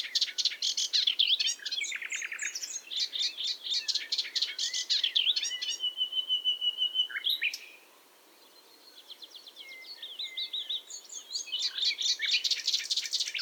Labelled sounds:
Melodious Warbler (Hippolais polyglotta)
- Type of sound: song